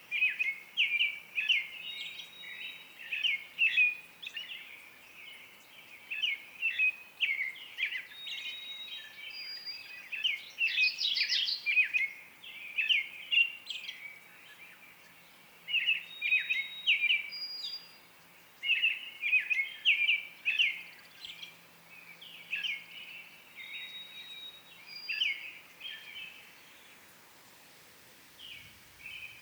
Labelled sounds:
American Robin (Turdus migratorius)
- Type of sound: song